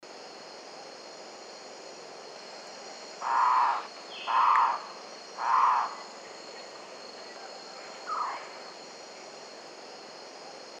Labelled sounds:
Sunda Frogmouth (Batrachostomus cornutus)
- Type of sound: call
- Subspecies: unknown
- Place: North Siberut, Kepulauan Mentawai, West Sumatra, Indonesia
- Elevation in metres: 50
- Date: 2019-08-23 05:56